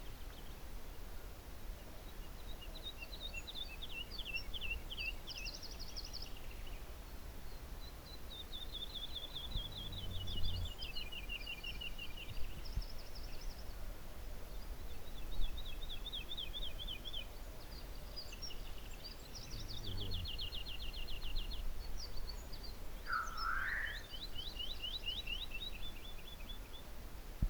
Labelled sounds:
Woodlark (Lullula arborea)
- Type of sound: song
- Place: Uppsala, Uppsala län, Sweden
- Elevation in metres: 60
- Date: 2022-03-27 07:30